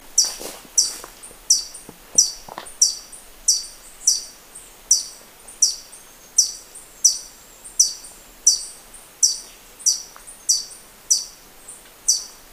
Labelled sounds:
Black-billed Streamertail (Trochilus scitulus)
- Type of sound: song
- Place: Ecclesdown, Portland, Jamaica
- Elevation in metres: 220
- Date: 2010-04-11 11:36